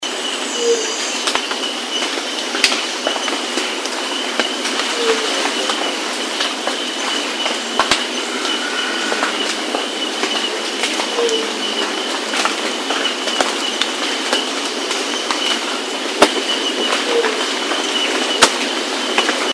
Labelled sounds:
Lined Quail-Dove (Zentrygon linearis)
- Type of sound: song
- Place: Cerro Negro, Caripe, Monagas, Venezuela
- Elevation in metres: 1450
- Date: 2002-05-04 10:00